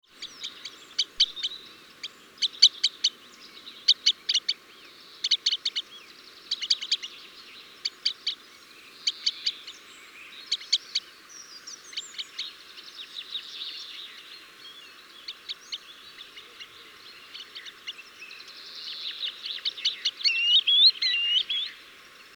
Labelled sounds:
Green Sandpiper (Tringa ochropus)
- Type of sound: call, song
- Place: Bergtäkten, Ransberg, Tibro Västergötland, Sweden
- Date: 2009-04-12